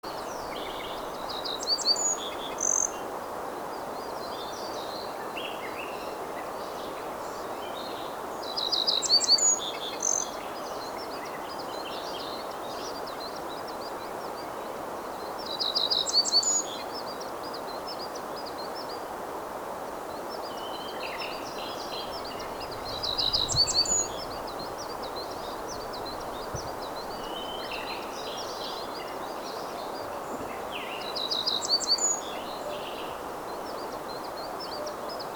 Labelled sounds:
Little Bunting (Emberiza pusilla)
- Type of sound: song
- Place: Momskiy Natsional'nyy Ulus, Sakha Republic, Russian Federation
- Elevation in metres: 420
- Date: 2021-06-17 05:00